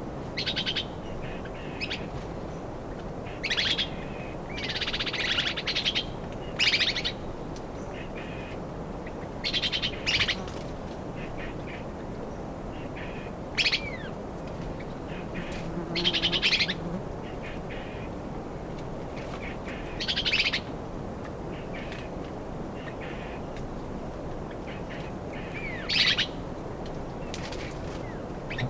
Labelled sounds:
Western Fire-eye (Pyriglena maura)